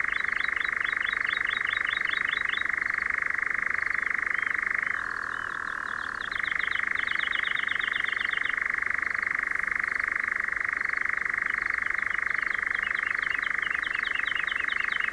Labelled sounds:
European Nightjar (Caprimulgus europaeus)
- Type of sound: song